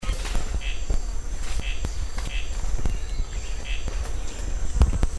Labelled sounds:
Bare-necked Fruitcrow (Gymnoderus foetidus)
- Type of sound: call
- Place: San Jose de Guaviare - Departamento del Guaviare, Colombia
- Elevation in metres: 50
- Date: 2012-06-25 14:25
- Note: contact call, see discussion. WP